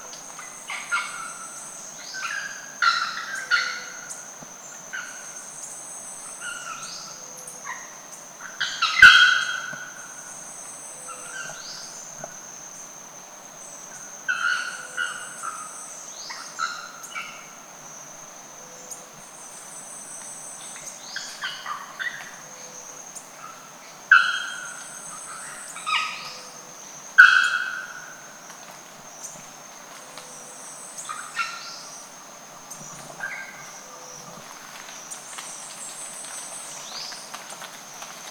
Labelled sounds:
Bare-throated Bellbird (Procnias nudicollis)
- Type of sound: song